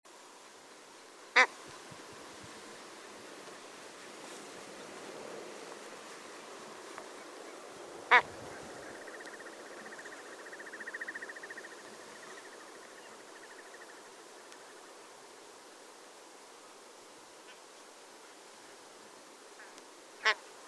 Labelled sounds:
Great Skua (Stercorarius skua)
- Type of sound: call
- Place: Skeidararsandur, Iceland
- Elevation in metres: 10
- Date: 2010-06-08 10:00
- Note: alarm call at breeding site